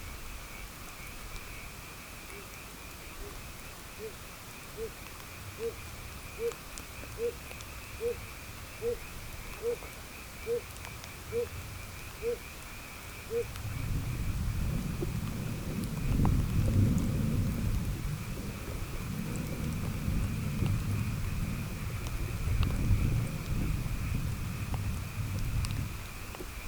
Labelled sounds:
Von Schrenck's Bittern (Ixobrychus eurhythmus)